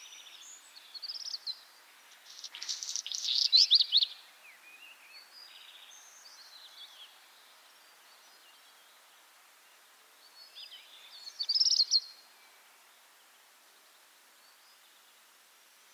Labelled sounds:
Black Redstart (Phoenicurus ochruros)
- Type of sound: song